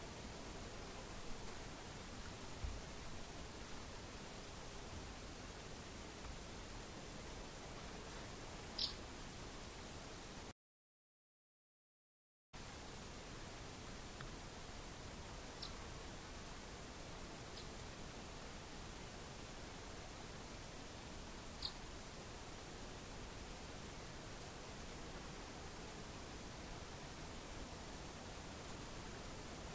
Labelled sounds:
Eurasian Crag Martin (Ptyonoprogne rupestris)